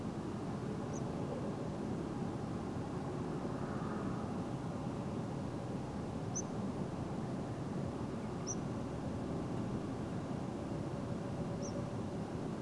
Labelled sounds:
Black Redstart (Phoenicurus ochruros)
- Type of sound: nocturnal flight call
- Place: Marki, powiat wołomiński, mazowieckie, Poland
- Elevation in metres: 80
- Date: 2022-05-04 01:30
- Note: recorded during NFC session